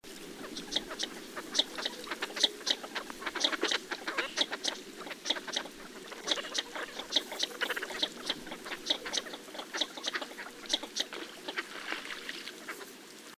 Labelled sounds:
Northern Shoveler (Spatula clypeata)
- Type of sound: song
- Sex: female, male
- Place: Nowy Złaków, Łowicz County, Łódź Voivodeship, Poland
- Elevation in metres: 80
- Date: 2014-04-13 17:00
- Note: Communal display to females heard in the background